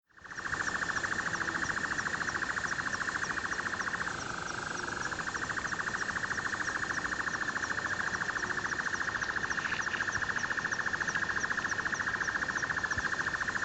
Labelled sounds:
Square-tailed Nightjar (Caprimulgus fossii)
- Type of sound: song
- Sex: male
- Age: adult
- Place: Tramore Estate, Banket, Mashonaland West Province, Zimbabwe
- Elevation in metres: 1300
- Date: 1992-10-24 19:00
- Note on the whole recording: A male singing near a rural farm garden. Original recording analogue; converted to digital. Recording modified slightly, using high and low pass filtering and normalization